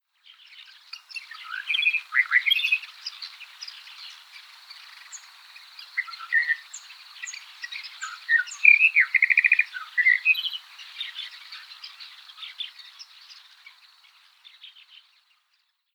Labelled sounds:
Lesser Swamp Warbler (Acrocephalus gracilirostris)
- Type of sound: song
- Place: City of Matlosana (near Klerksdorp), Southern DC, North West, South Africa
- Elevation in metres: 1400
- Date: 2019-11-02 17:00
- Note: Calling from reed bed in very dirty river